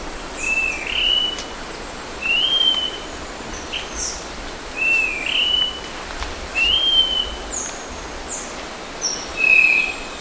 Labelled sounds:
Great Shortwing (Heinrichia calligyna)
- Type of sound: song
- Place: Lore Lindu National Park, Sulawesi, Indonesia
- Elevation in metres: 1900
- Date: 2014-09-09 08:30